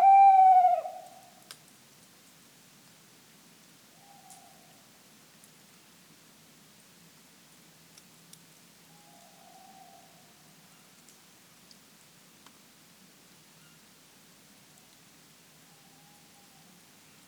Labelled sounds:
Tawny Owl (Strix aluco)
- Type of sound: song